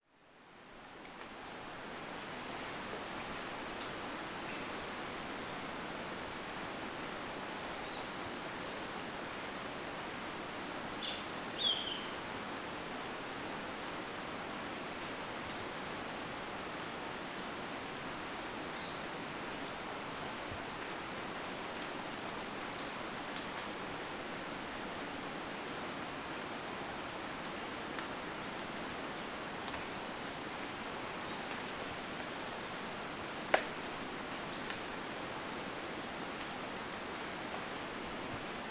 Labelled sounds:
Rufous-rumped Antwren (Euchrepomis callinota)
- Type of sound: song
- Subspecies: callinota
- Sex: male
- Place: Reserva Natural río Ñambí, Vereda el Barro, Altaquer, Barbacoas, Nariño., Colombia
- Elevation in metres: 1100
- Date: 2014-02-01 09:40
- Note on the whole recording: In mixed flock. Distance: 40 m to mic. ID accurancy: 100%. Habitat: Low montane rain forest. Code: NAMBI _1622. TASCAM DR 100 MKII with Sennheiser ME 66